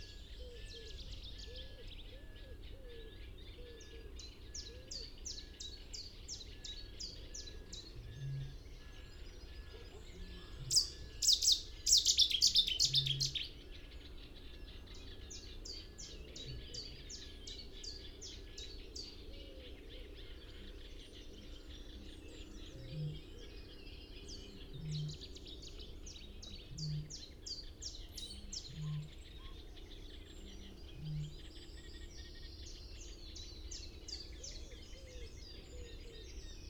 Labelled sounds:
Cetti's Warbler (Cettia cetti)
- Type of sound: song